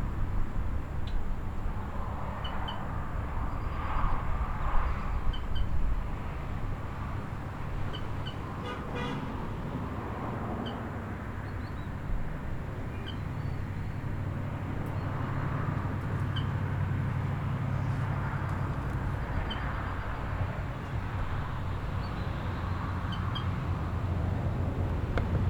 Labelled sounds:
Sora (Porzana carolina)